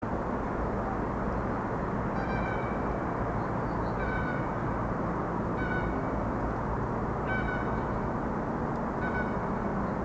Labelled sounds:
Canada Goose (Branta canadensis)
- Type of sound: nocturnal flight call
- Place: Cheboksary, Gorod Cheboksary, Chuvashia, Russian Federation
- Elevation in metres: 180
- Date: 2020-04-14 20:30